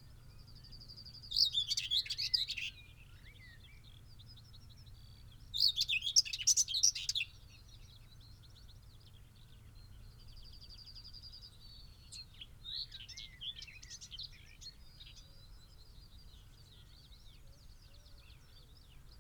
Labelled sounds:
Common Whitethroat (Curruca communis)
- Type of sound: song